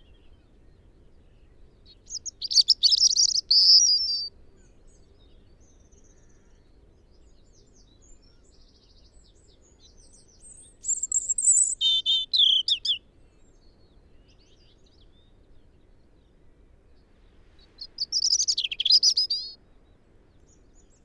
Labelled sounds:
European Robin (Erithacus rubecula)
- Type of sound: song